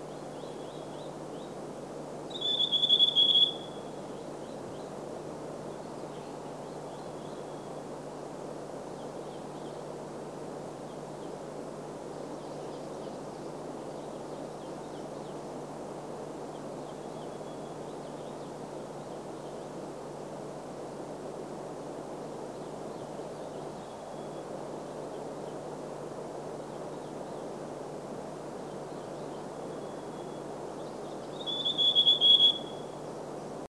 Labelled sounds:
Rufous Sibia (Heterophasia capistrata)
- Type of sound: song